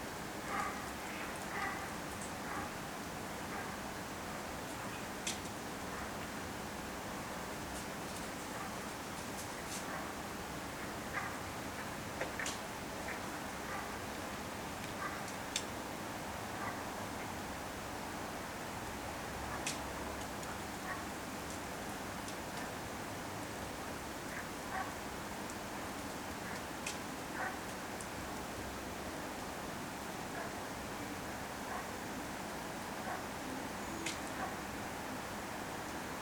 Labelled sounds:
Brant Goose (Branta bernicla)
- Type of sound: nocturnal flight call
- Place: Dunkerque, Nord, Hauts-de-France, France
- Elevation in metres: 10
- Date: 2020-11-04 23:28